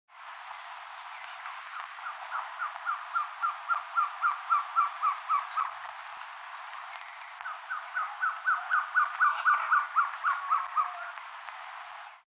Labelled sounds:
Gartered Trogon (Trogon caligatus)
- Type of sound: song
- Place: Mexico Yucatan, Mexico